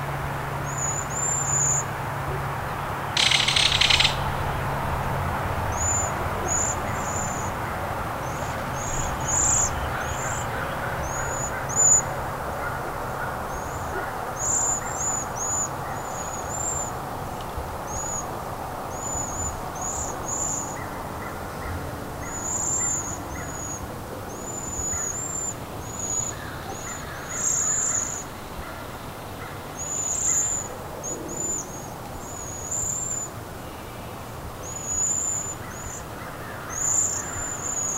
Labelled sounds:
Cedar Waxwing (Bombycilla cedrorum)
- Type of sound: call